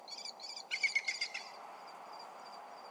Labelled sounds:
European Green Woodpecker (Picus viridis)
- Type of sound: call
- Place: Ravlunda skjutfält, Skåne, Sweden
- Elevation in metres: 30
- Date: 2018-07-28 06:00